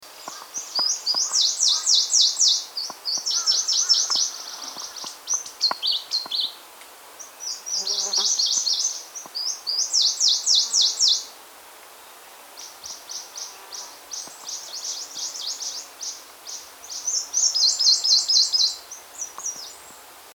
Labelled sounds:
Claudia's Leaf Warbler (Phylloscopus claudiae)
- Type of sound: call
- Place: Lingangshan, Beijing, Beijing Shi, China
- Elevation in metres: 1600
- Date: 2016-05-21 08:15